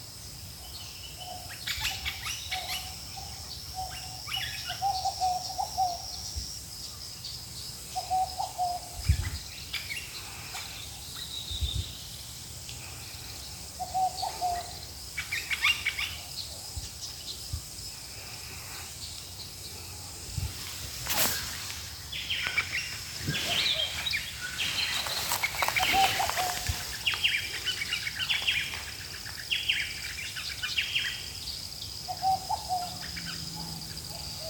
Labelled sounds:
Northern Rosella (Platycercus venustus)
- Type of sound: call
- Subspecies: venustus
- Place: Hidden Valley, City of Darwin, Northern Territory, Australia
- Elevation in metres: 30
- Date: 2023-01-14 08:21